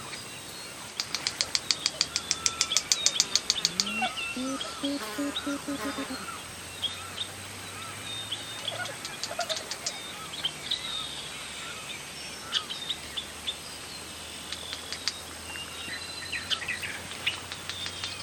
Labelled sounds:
Wren-like Rushbird (Phleocryptes melanops)
- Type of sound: song
- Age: adult
- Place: Mostardas, Mostardas, Rio Grande do Sul, Brazil
- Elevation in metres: 10
- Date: 2021-11-08 9:00